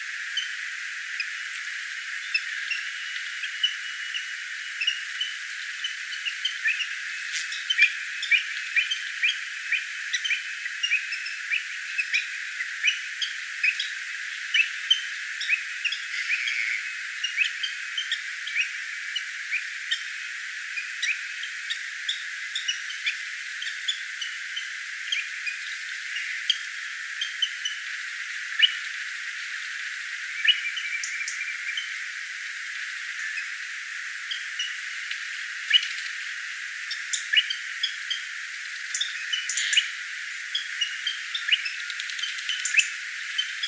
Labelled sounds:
Water Rail (Rallus aquaticus)
- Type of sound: call
- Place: Bajo Bidasoa (near Irun), Gipuzkoa, Basque Country, Spain
- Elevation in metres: 0
- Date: 2013-12-03 16:30
- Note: At the edge of a lake near the Ocean. Very numerous brief calls besides the less sharp calls of Recurvirostra avosetta. Also Recurvirostra avosetta? Thank you in advance for your suggestions. Bernard